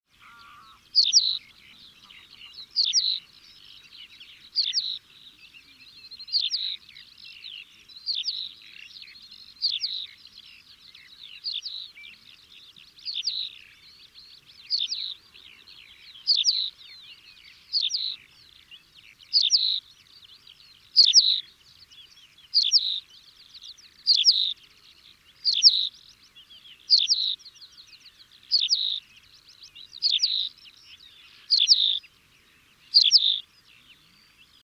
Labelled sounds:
Tawny Pipit (Anthus campestris)
- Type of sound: song
- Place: Ravlunda skjutfält, Skåne, Sweden
- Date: 2009-05-17